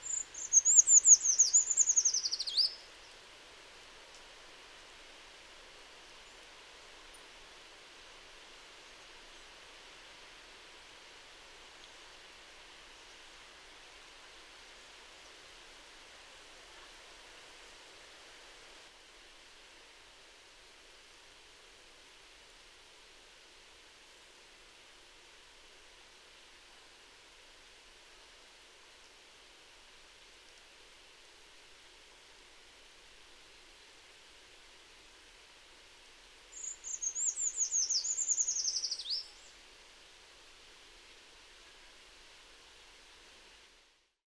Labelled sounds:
Eurasian Treecreeper (Certhia familiaris)
- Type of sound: song